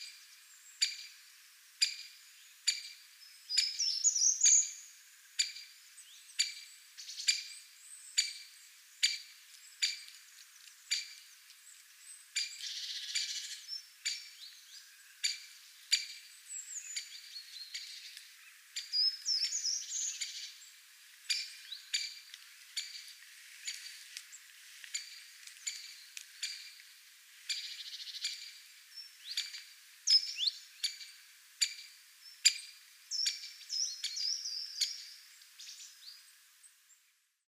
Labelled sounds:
Great Spotted Woodpecker (Dendrocopos major)
- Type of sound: call